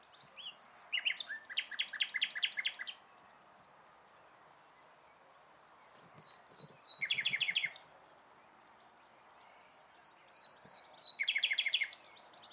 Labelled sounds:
Common Nightingale (Luscinia megarhynchos)
- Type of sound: song
- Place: Schönau an der Triesting (near Leobersdorf), Baden District, Lower Austria, Austria
- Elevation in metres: 260
- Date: 2022-05-05 11:00